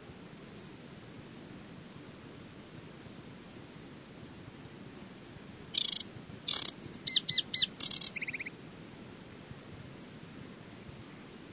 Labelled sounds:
Aquatic Warbler (Acrocephalus paludicola)
- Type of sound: song